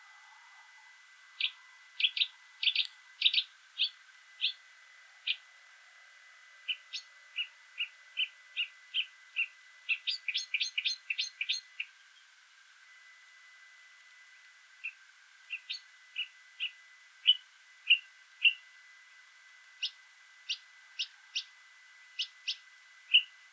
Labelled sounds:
Marsh Warbler (Acrocephalus palustris)
- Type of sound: song
- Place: Dörby, Kalmar County, Sweden
- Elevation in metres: 20
- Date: 2022-06-30 00:00